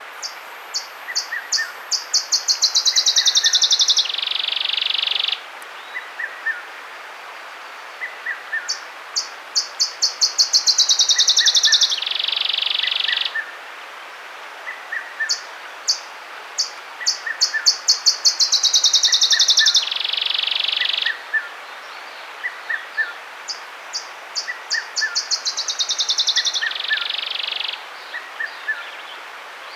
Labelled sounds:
Knysna Warbler (Bradypterus sylvaticus)
- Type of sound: song
- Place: Grootvadersbosch NR, South Africa
- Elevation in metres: 340
- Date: 2017-11-17 09:00